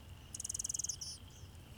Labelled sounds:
LeConte's Sparrow (Ammospiza leconteii)
- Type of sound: call
- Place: 4 (near Benton), Bossier Parish, Louisiana, United States
- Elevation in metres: 70
- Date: 2015-02-08 18:24
- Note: Fol XC217779 just after. Typical aggressive-type call with variable ending